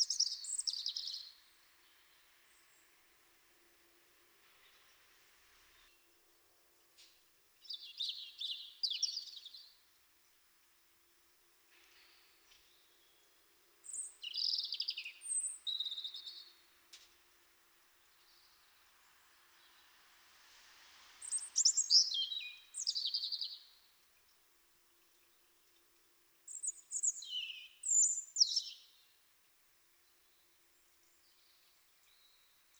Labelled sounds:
European Robin (Erithacus rubecula)